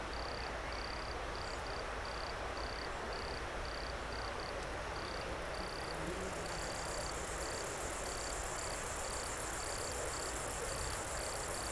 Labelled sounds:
Rufous Grasshopper (Gomphocerippus rufus)
- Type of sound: calling song
- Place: Arrondissement de Vichy (near Le Breuil), Allier, Auvergne-Rhône-Alpes, France
- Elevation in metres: 320
- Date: 2022-09-18 15:30